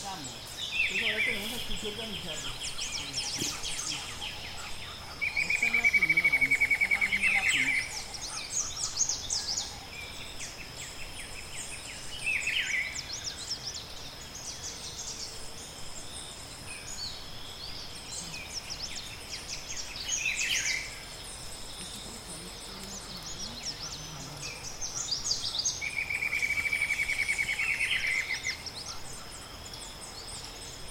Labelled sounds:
Straight-billed Woodcreeper (Dendroplex picus)
- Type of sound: song
- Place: Guaduas, Cundinamarca, Colombia
- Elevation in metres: 1400
- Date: 2017-02-12 07:00
- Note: A single male singing from canopy for at least 5 minutes. It did some aggresive movements to a small Lepidocolpates souleyetii that was placed very close (same tree) but lower. I did differnt cuts from the same individual, but I cut them because the long pauses (more 3 minutes), between them. However if someone needs all the complete file without editing, just let me to know. Recording distance was 8 meters